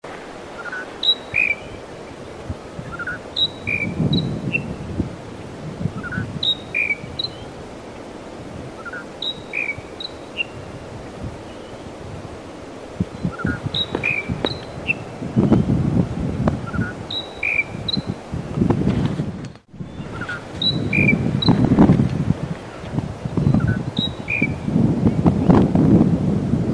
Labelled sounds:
Black-throated Whipbird (Psophodes nigrogularis)
- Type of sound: song
- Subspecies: nigrogularis
- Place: Waychinicup National Park (near Cheynes), Western Australia, Australia
- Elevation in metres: 40
- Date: 2014-08-29 11:00